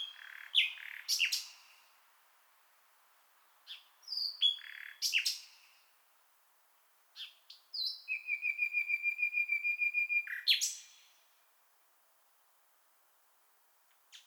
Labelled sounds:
Common Nightingale (Luscinia megarhynchos)
- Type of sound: song